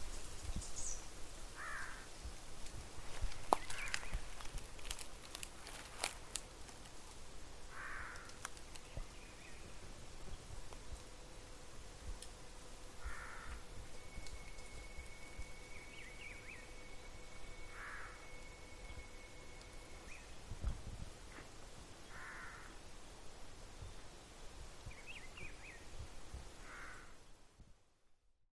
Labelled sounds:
Barred Antshrike (Thamnophilus doliatus)
- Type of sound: call